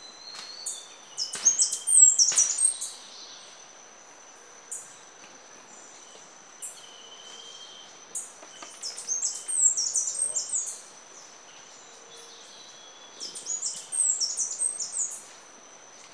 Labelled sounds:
Orange-billed Sparrow (Arremon aurantiirostris)
- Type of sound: song